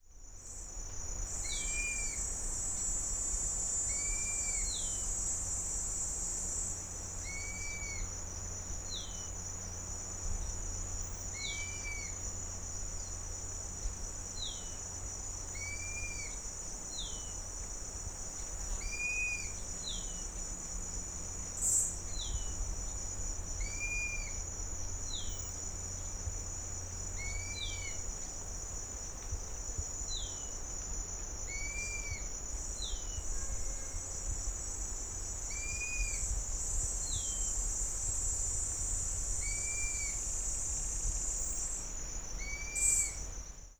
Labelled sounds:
Dusky-capped Flycatcher (Myiarchus tuberculifer)
- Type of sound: song
- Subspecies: tuberculifer
- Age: adult
- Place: Cóndor Mirador road, El Pangui, Zamora Chinchipe, Ecuador
- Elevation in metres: 1500
- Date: 2019-09-09 16:30